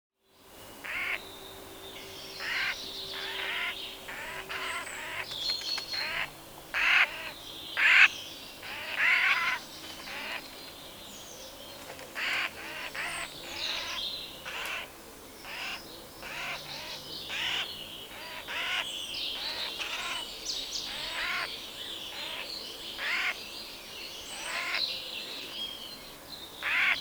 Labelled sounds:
Eurasian Jay (Garrulus glandarius)
- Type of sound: call
- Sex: female, male
- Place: Hamar, Hedmark, Norway
- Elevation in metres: 200
- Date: 2018-05-06 08:30